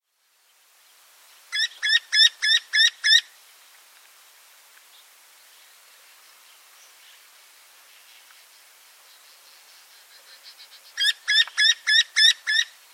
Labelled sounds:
Red-throated Wryneck (Jynx ruficollis)
- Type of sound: song
- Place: Ngciyo Pans, Eastern Cape, South Africa
- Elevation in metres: 10
- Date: 2019-11-23 09:49